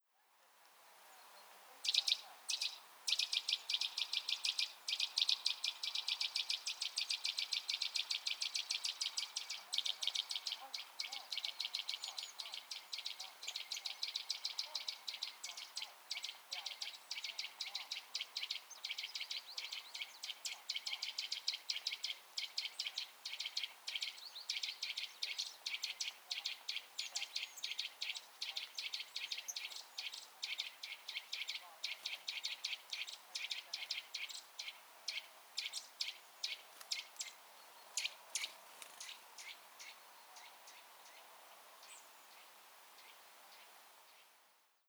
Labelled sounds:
Eurasian Nuthatch (Sitta europaea)
- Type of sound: call
- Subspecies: europaea
- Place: Järveküla, Tarvastu Parish, Viljandi County, Estonia
- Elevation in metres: 50
- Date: 2020-12-31 13:00
- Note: Fast djut-calls. HPF